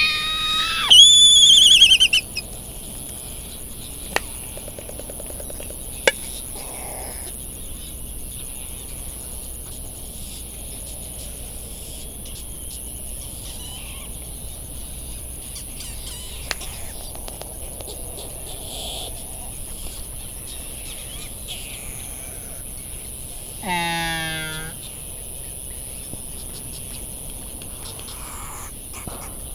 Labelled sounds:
Bonin Petrel (Pterodroma hypoleuca)